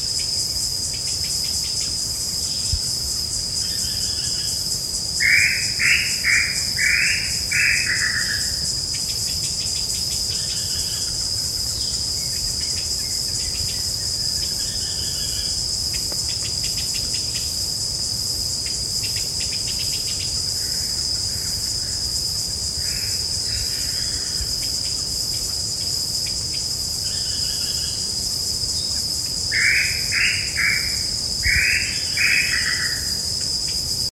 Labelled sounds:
Tataupa Tinamou (Crypturellus tataupa)
- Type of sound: song